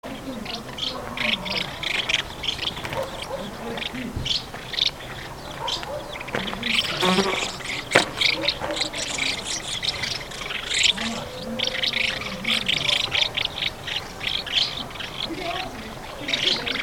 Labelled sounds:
Common House Martin (Delichon urbicum)
- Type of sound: call, flight call
- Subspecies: lagopodum
- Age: adult, juvenile
- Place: Khonuu, Momskiy Natsional'nyy Ulus, Respublika Sakha (Yakutiya), Russian Federation
- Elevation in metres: 200
- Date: 2018-07-19 07:30